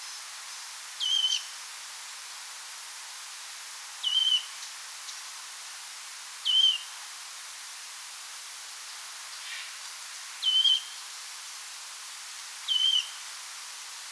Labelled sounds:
Wood Warbler (Phylloscopus sibilatrix)
- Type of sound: call
- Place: Drenje Ščitarjevsko, Općina Velika Gorica, Zagrebačka županija, Croatia
- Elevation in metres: 100
- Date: 2022-08-14 09:00